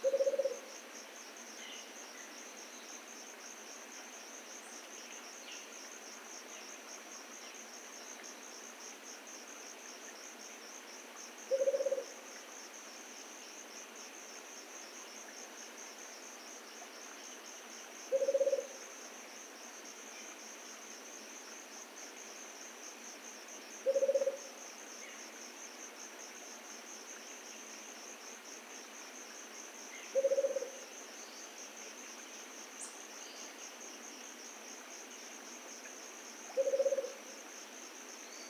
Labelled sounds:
Rufous-capped Motmot (Baryphthengus ruficapillus)
- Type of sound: song